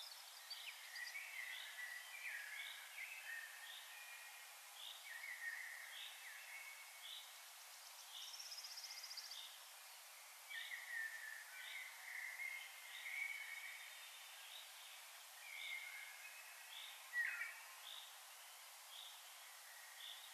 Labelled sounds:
Common Blackbird (Turdus merula)
- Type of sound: song